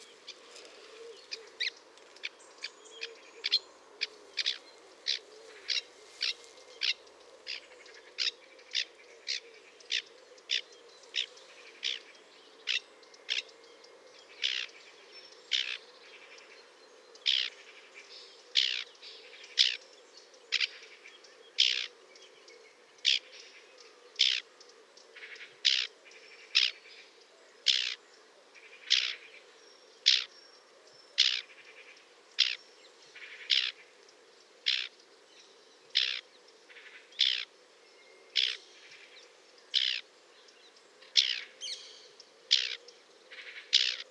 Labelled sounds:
Eurasian Reed Warbler (Acrocephalus scirpaceus)
- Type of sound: call, rattle
- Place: Gif-sur-Yvette, Essonne, Île-de-France, France
- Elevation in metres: 70
- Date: 2020-07-26 06:00